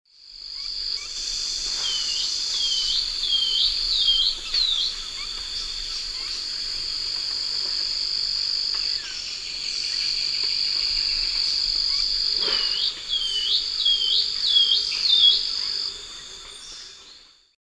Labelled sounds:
Long-winged Antwren (Myrmotherula longipennis)
- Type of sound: song
- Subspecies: zimmeri
- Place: Orellana: Right (s) bank Río Napo opposite 'La Selva Lodge' and 'Sacha Lodge', Ecuador
- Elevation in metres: 235